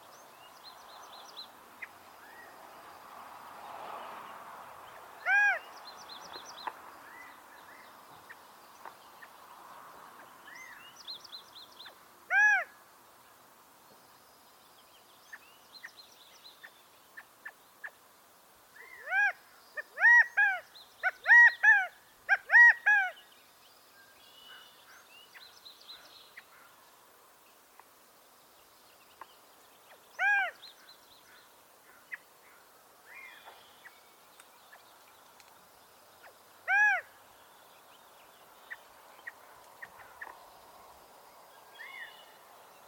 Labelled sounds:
California Quail (Callipepla californica)